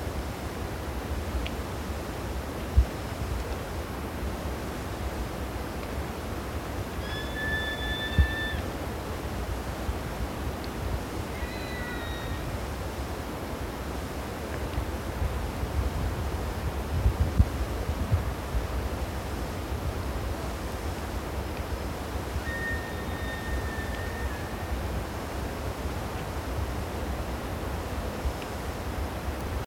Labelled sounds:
Solitary Eagle (Buteogallus solitarius)
- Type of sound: call